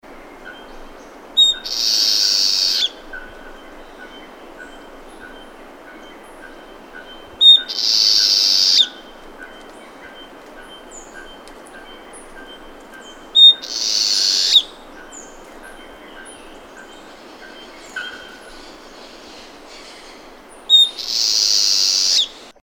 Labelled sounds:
Ochre-rumped Antbird (Drymophila ochropyga)
- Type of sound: canto
- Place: Tecnotruta - Santa Marta, Ibitirama-ES, Espírito Santo, Brazil
- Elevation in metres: 1100
- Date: 2016-09-25 10:10
- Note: remarks:Macho adulto; habitat:Mata Atlântica; recorder:Sony PCM-M10; microphone:Sennheiser ME-066; volume setting:5.; weather:Nublado